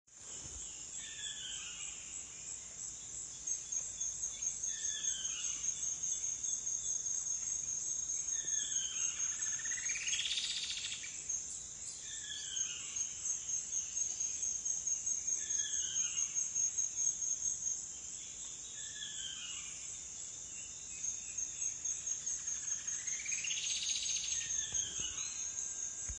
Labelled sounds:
Buff-throated Foliage-gleaner (Automolus ochrolaemus)
- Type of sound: song
- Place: Alvarães, Amazonas, Brazil
- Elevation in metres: 50
- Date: 2018-03-16 06:30